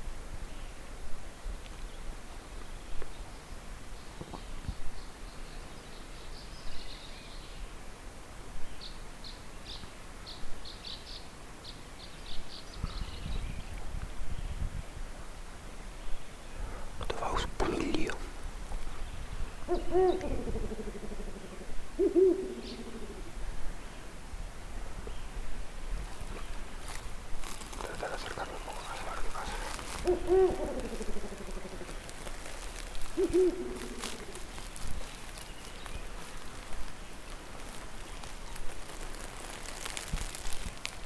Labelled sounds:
Lesser Horned Owl (Bubo magellanicus)
- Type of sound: song